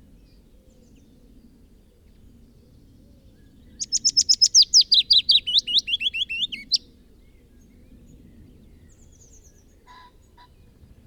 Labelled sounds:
Willow Warbler (Phylloscopus trochilus)
- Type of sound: song